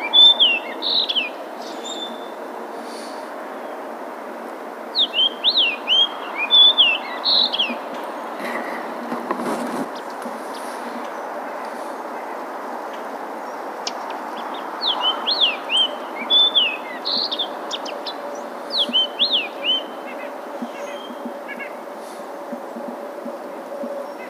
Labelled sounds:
Red Fox Sparrow (Passerella iliaca)